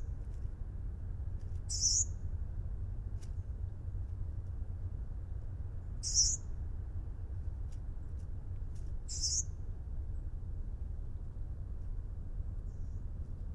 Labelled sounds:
Golden-browed Warbler (Basileuterus belli)
- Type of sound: call